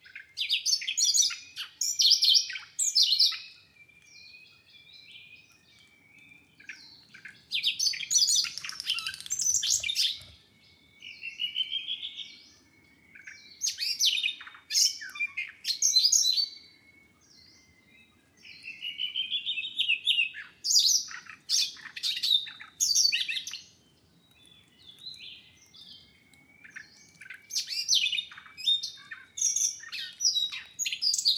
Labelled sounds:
Siberian Rubythroat (Calliope calliope)
- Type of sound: song